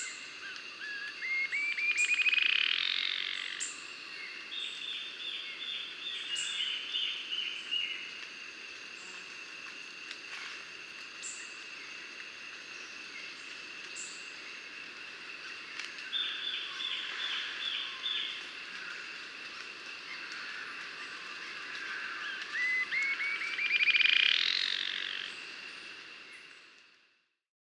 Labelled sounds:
Yellow-billed Jacamar (Galbula albirostris)